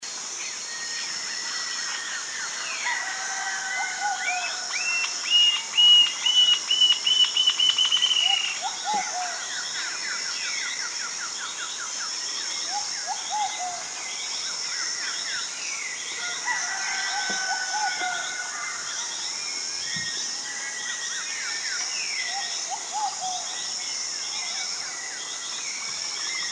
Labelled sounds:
Bluish-fronted Jacamar (Galbula cyanescens)
- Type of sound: Song
- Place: Reserva Extrativista Alto Juruá. Lago Ceará, Brazil
- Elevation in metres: 225
- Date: 1999-09-21 08:00